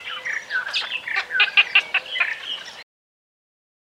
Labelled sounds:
Little Bittern (Ixobrychus minutus)
- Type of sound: flight call
- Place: Emthanjeni Local Municipality, Bo-Karoo, Northern Cape, South Africa
- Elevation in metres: 1300
- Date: 2020-10-19 06:00